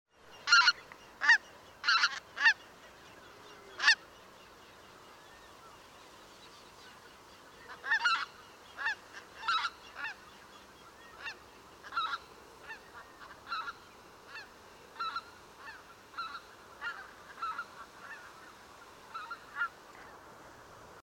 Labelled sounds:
Greater White-fronted Goose (Anser albifrons)
- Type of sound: flight call
- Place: Uitkerkse polders, West-Vlaanderen, Belgium
- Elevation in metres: 0
- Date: 2020-11-10 09:00
- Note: Small group flying by